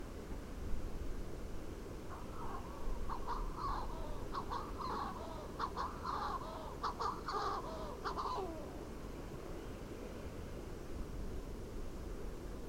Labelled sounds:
Manx Shearwater (Puffinus puffinus)
- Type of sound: flight call, song
- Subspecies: puffinus
- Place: Derrynafinnia, County Cork, Ireland
- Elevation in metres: 10
- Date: 2021-05-01 00:00